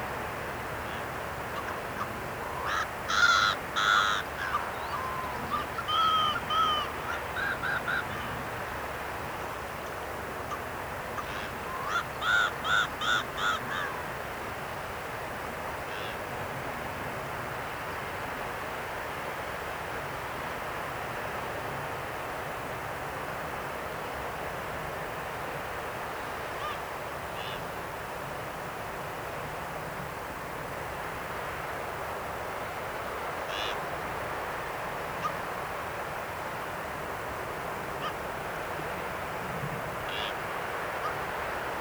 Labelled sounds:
Slender-billed Gull (Chroicocephalus genei)